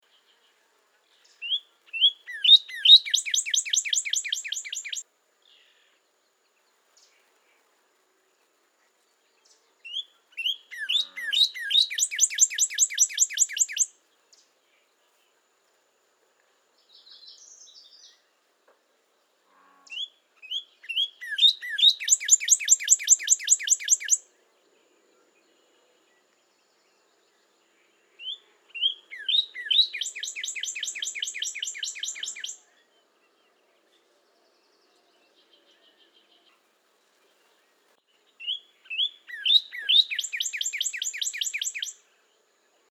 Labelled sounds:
Northern Cardinal (Cardinalis cardinalis)
- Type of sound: song
- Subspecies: superbus
- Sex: male
- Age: adult
- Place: San Bernardino National Wildlife Refuge, Cochise County, Arizona, United States
- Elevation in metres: 1100
- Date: 2022-05-19 07:22
- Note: adult male that took off at the end, singing from interior perches 15 m up in the crown of a cottonwood tree